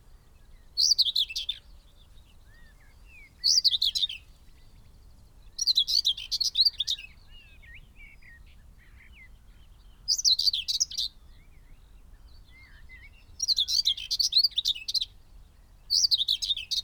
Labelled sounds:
Common Whitethroat (Curruca communis)
- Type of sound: song